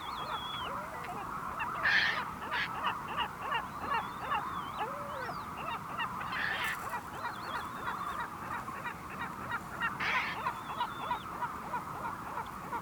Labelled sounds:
Caspian Tern (Hydroprogne caspia)